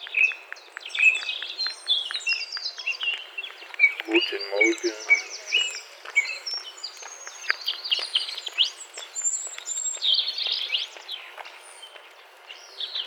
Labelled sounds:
Song Thrush (Turdus philomelos)
- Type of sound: song